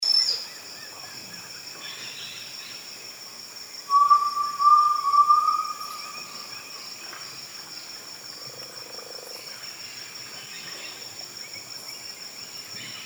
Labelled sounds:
Undulated Tinamou (Crypturellus undulatus)
- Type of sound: song
- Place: Manu NP (Reserved Zone), Peru
- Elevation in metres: 340
- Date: 2019-09-30 06:32